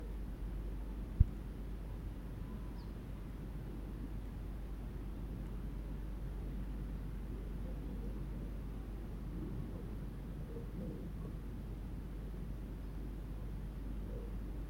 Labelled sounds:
Ortolan Bunting (Emberiza hortulana)
- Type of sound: nocturnal flight call
- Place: Radenac, Morbihan, Bretagne, France
- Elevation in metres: 100
- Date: 2020-08-22 23:00